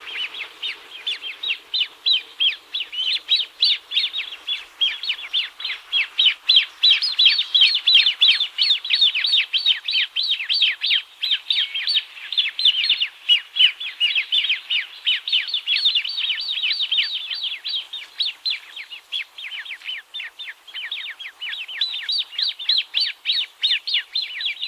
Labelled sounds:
Great Crested Grebe (Podiceps cristatus)
- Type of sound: begging call
- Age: juvenile
- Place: Wallerawang, Lithgow City Council, New South Wales, Australia
- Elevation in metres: 850
- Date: 2017-02-26 13:30
- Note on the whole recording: Begging calls of juveniles